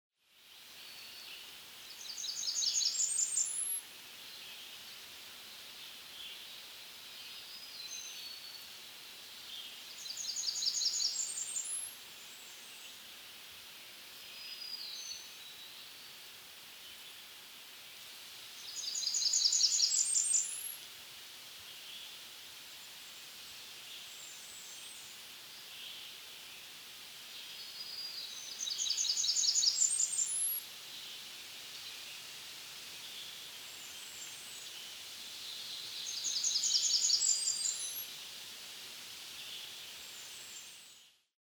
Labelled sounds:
Blackburnian Warbler (Setophaga fusca)
- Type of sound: song
- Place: Appalachian Trail - Saddleback Mountain, Franklin Co, Maine, United States
- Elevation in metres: 800
- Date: 2012-05-26 08:16